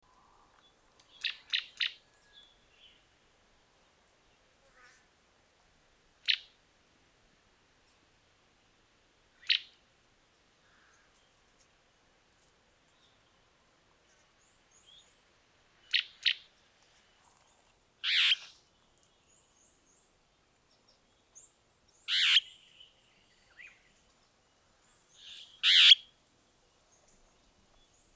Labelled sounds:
Lesser Blue-eared Starling (Lamprotornis chloropterus)
- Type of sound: call
- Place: Gambela, trail from the Metu road to the Baro River, Ethiopia
- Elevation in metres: 460
- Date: 2014-12-16 16:00
- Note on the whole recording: natural vocalizations; a few different call types from one of a flock of five or so foraging low in brush in tall secondary forest